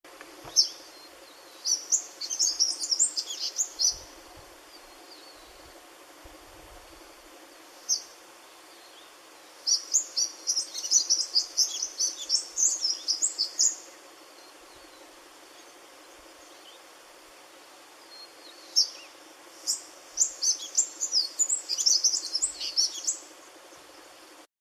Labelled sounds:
Greater Double-collared Sunbird (Cinnyris afer)
- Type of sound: song
- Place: Grahamstown, Western District, Eastern Cape, South Africa
- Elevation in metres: 550
- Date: 2015-02-06 10:55